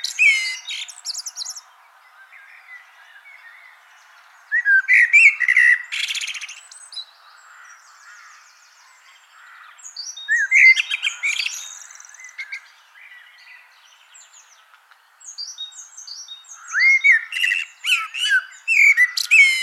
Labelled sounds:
Common Blackbird (Turdus merula)
- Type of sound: song